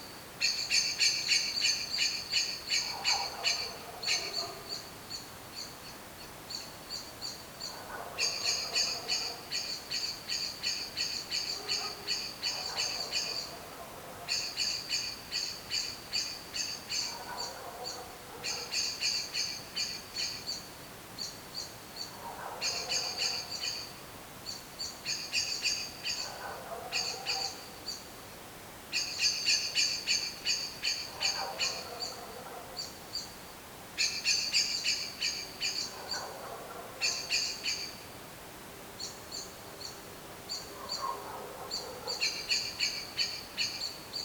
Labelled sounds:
Common Blackbird (Turdus merula)
- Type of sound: alarm call